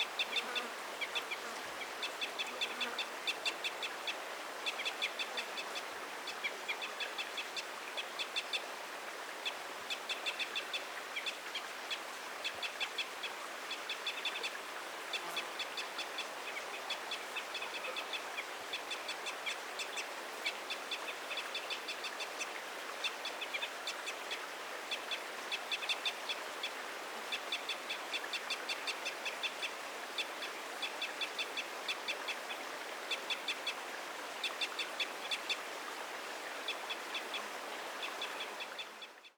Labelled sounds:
Red Crossbill (Loxia curvirostra)
- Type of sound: call